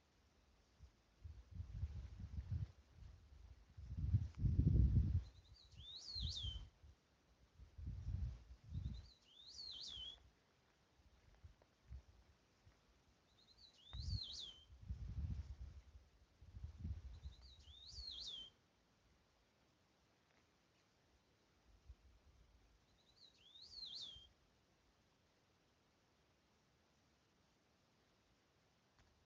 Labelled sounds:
Aberrant Bush Warbler (Horornis flavolivaceus)
- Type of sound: song